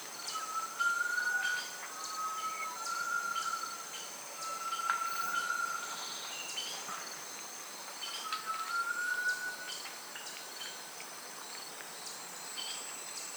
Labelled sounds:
Thicket Antpitta (Hylopezus dives)
- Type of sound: song